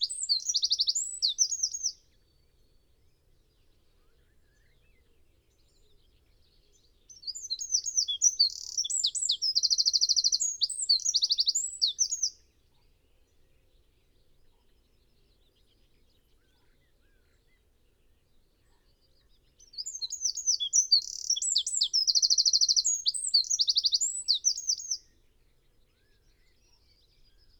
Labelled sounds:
Eurasian Wren (Troglodytes troglodytes)
- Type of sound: song